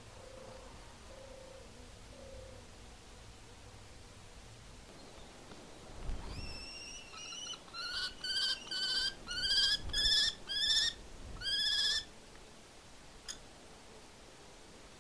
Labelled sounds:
Common Kestrel (Falco tinnunculus)
- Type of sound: call